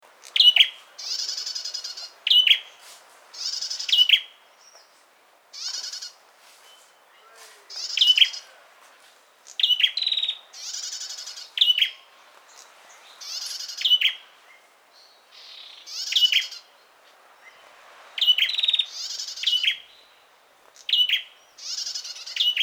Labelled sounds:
Olive-backed Tailorbird (Orthotomus sepium)
- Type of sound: song
- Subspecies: sepium
- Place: Menjangan Is Bali, Kabupaten Buleleng, Bali, Indonesia
- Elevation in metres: 60
- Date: 2017-08-23 09:14